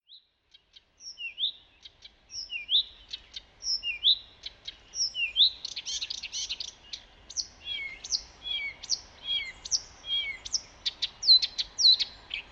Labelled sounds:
Blyth's Reed Warbler (Acrocephalus dumetorum)
- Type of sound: song
- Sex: male
- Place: Umeå Municipality, Västerbottens län, Sweden
- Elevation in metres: 0
- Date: 2022-06-25 07:00